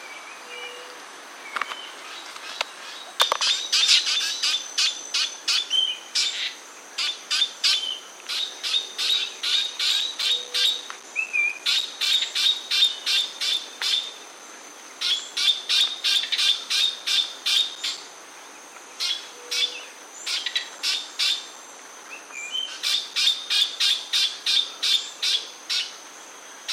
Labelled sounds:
Yellow-backed Oriole (Icterus chrysater)
- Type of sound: call
- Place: Old Gamboa Road, Panama Province, Panama
- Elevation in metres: 90
- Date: 2012-08-27 14:30